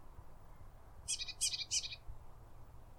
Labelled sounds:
Eurasian Blue Tit (Cyanistes caeruleus)
- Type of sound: call
- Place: Geel, Antwerpen, Vlaanderen, Belgium
- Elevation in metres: 10
- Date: 2017-01-08 16:40